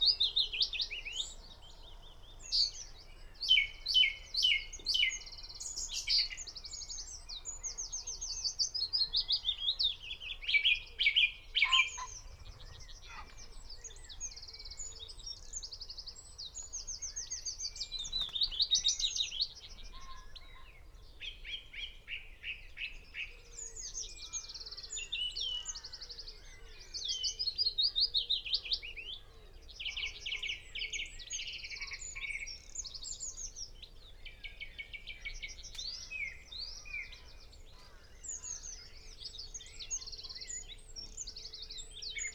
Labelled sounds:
Song Thrush (Turdus philomelos)
- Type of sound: song